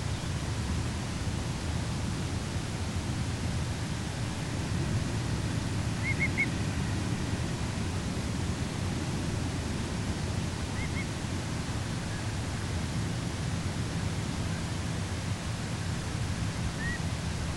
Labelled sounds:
Eurasian Whimbrel (Numenius phaeopus)
- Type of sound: nocturnal flight call